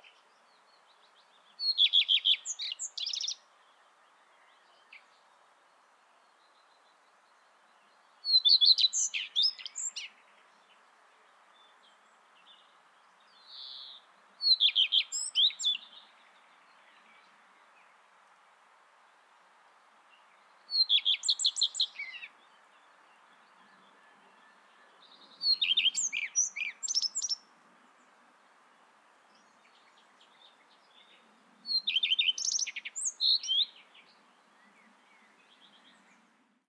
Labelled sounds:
Common Redstart (Phoenicurus phoenicurus)
- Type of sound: song